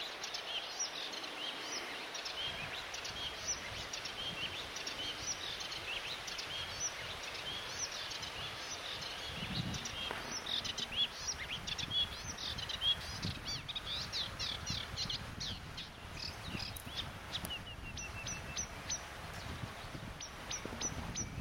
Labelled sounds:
Eurasian Reed Warbler (Acrocephalus scirpaceus)
- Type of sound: song